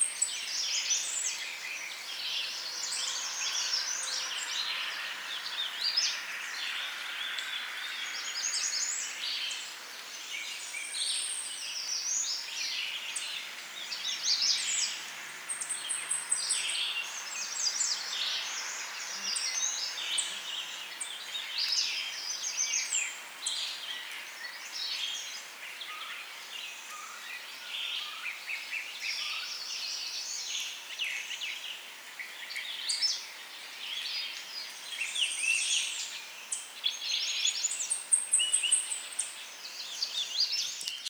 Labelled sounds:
Blackpoll Warbler (Setophaga striata)
- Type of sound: song